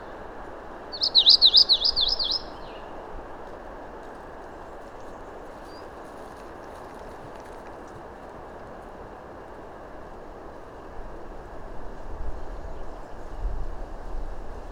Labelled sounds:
Audubon's Warbler (Setophaga auduboni)
- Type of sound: song
- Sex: male
- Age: adult
- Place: Arcadia Campground, Pinaleno Mountains, Graham Co., Arizona, United States
- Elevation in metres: 2020
- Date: 2022-05-03 09:30
- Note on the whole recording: Bird singing in mixed woodland of pine, spruce, and oak